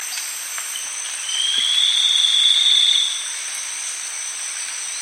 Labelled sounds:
Golden-collared Woodpecker (Veniliornis cassini)
- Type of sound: song
- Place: Montsinéry-Tonnegrande, Rivière des Cascades, French Guiana
- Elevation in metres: 10
- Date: 2018-12-16 09:00